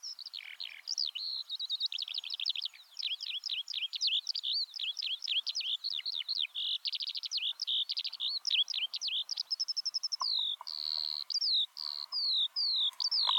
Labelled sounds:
Eurasian Skylark (Alauda arvensis)
- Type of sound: song